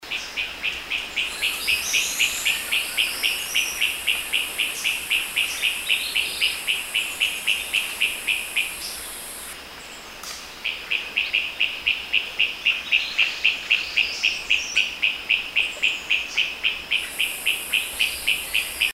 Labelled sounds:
Grey Apalis (Apalis cinerea)
- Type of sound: song
- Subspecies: sclateri
- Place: Mount Cameroon, Cameroon
- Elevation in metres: 1400
- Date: 2012-03-27